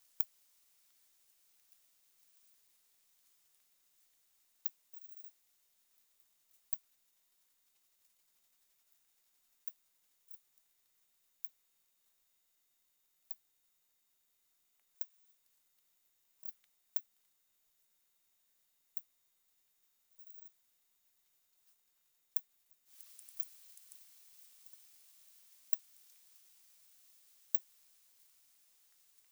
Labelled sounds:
Long-tailed Speckled Bush-cricket (Leptophyes laticauda)
- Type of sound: calling song
- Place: Pont de Lô Bainat (near L'Albère), Pyrénées-Orientales, Occitanie, France
- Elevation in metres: 650
- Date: 2023-07-20 23:30